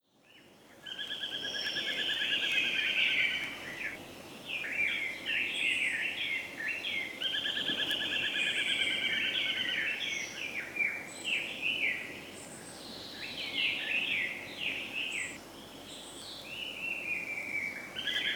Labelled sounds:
Spot-throated Flameback (Dinopium everetti)
- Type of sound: call
- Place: St. Paul's Subterranean national park, Palawan, Philippines
- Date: 1985-04-03 08:30